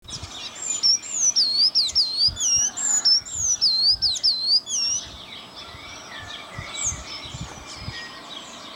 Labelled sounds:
Sayaca Tanager (Thraupis sayaca)
- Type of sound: call, song
- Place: Figueiras - Pelotas, Rio Grande do Sul, Brazil
- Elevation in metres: 0
- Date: 2006-10-31 05:47